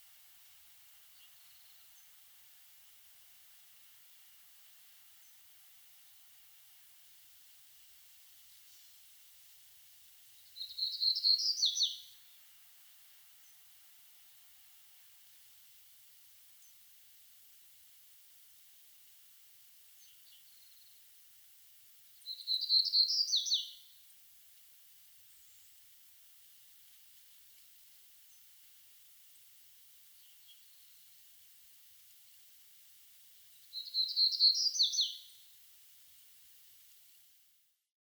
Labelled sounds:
Black-throated Grey Warbler (Setophaga nigrescens)
- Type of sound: song